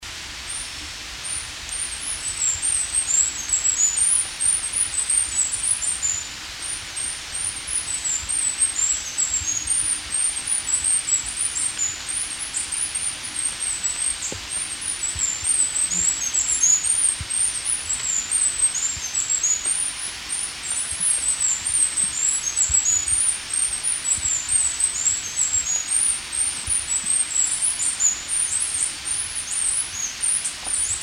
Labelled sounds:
Olive Finch (Arremon castaneiceps)
- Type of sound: song
- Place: Napo: ridge between Mushullakta and Napo-Galeras, Ecuador
- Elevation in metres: 1175
- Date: 2008-09-21
- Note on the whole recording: Seen well. Tape ref. A 28min04s-29min05s